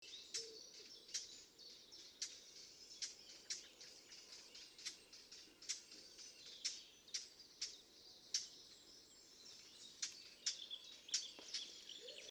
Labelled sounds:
Eurasian Blackcap (Sylvia atricapilla)
- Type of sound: call
- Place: Slapton Ley, Devon, United Kingdom
- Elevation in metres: 10
- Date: 2016-04-26 07:30